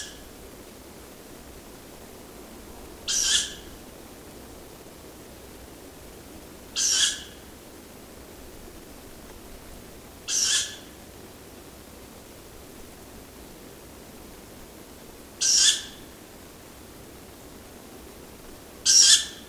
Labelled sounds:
Tawny Owl (Strix aluco)
- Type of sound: begging call